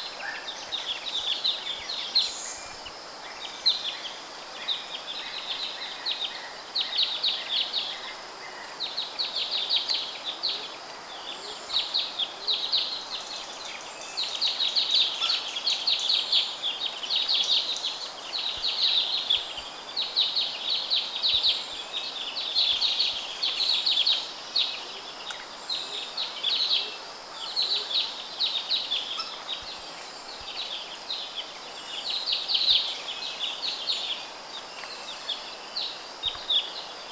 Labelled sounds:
Guadalcanal White-eye (Zosterops oblitus)
- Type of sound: call